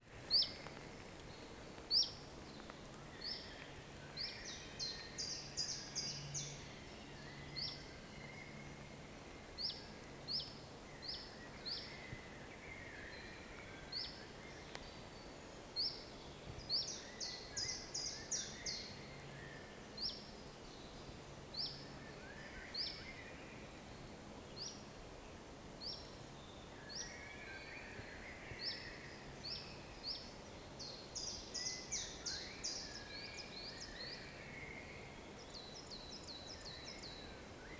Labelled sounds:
Common Chiffchaff (Phylloscopus collybita)
- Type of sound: call, sweeoo call
- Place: Naturpark Stromberg-Heuchelberg, Baden-Württemberg, Germany
- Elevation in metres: 400
- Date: 2017-04-04 17:33